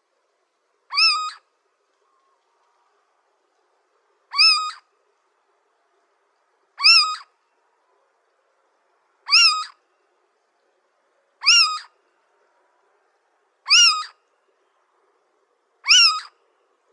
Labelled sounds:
Little Owl (Athene noctua)